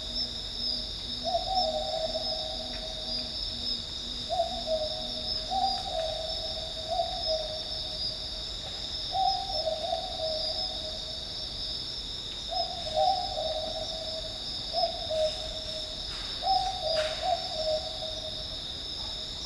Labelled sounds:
Australian Boobook (Ninox boobook)
- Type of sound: song